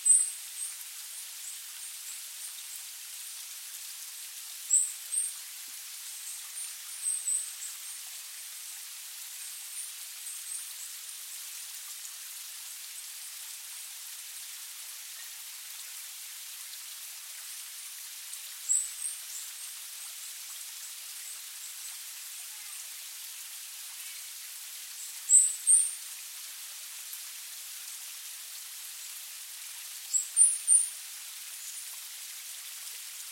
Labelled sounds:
Fulvous-crested Tanager (Tachyphonus surinamus)